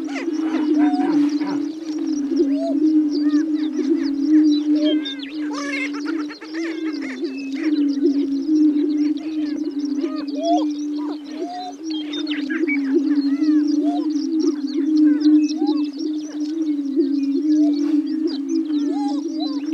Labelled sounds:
Greater Prairie Chicken (Tympanuchus cupido)
- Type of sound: call